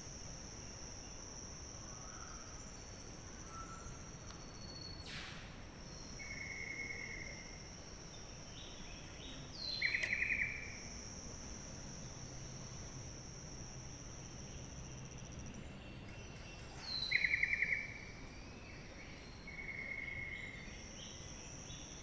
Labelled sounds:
Bower's Shrikethrush (Colluricincla boweri)
- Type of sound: call